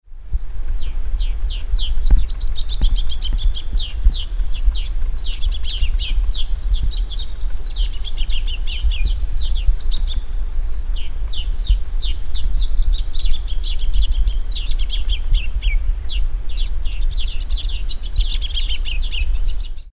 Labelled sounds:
Southern Yellowthroat (Geothlypis velata)
- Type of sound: song
- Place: Above Cirialo, Cusco, Peru
- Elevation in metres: 1700
- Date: 2009-03-31 16:55